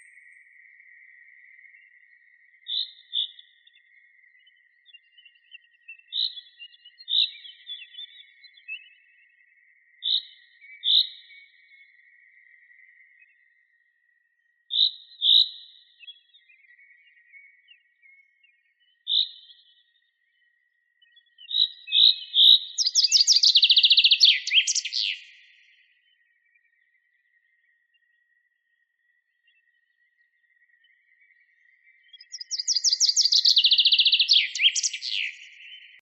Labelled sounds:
Common Chaffinch (Fringilla coelebs)